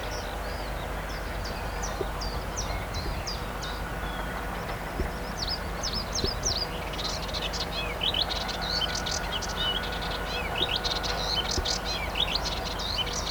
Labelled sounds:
Melodious Warbler (Hippolais polyglotta)
- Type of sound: song